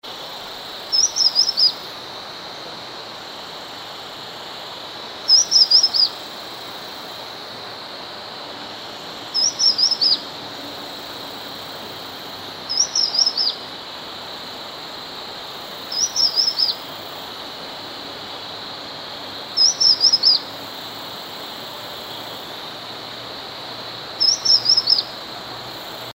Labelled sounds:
Chestnut-headed Tesia (Cettia castaneocoronata)
- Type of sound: song
- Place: Bhutan Wangdue Valley, Bhutan
- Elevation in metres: 1800
- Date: 2012-11-08 13:00